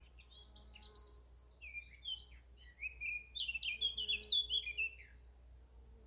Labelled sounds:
Eurasian Blackcap (Sylvia atricapilla)
- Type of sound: song
- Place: Longobucco, Province of Cosenza, Calabria, Italy
- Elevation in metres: 1100
- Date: 2022-04-29 09:57